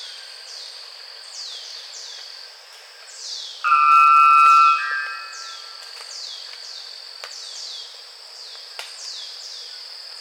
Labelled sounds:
White Bellbird (Procnias albus)
- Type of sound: song